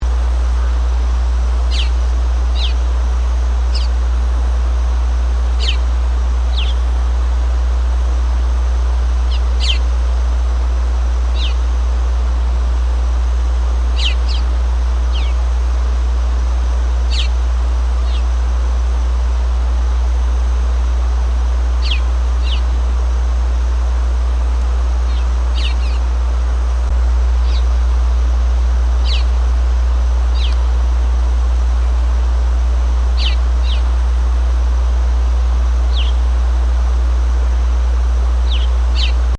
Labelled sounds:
Singing Starling (Aplonis cantoroides)
- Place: Mile 38, Freeport, Mimika, Papua, Indonesia
- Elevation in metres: 200
- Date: 2000-08-06 08:30